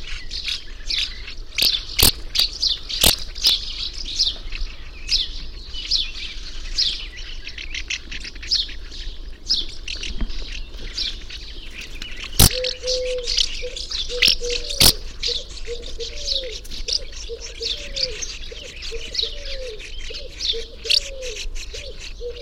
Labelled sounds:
Eurasian Collared Dove (Streptopelia decaocto)
- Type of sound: song